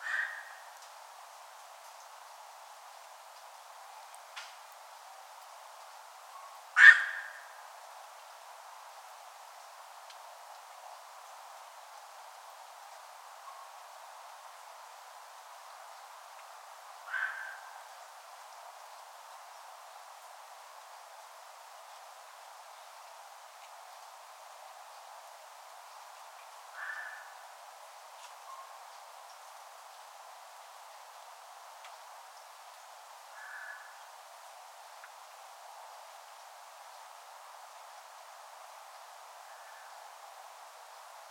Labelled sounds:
Black-crowned Night Heron (Nycticorax nycticorax)
- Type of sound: flight call